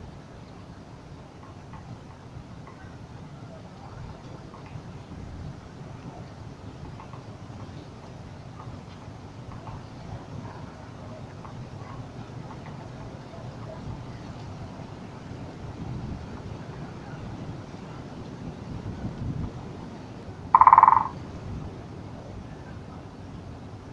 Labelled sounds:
Great Spotted Woodpecker (Dendrocopos major)
- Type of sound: drumming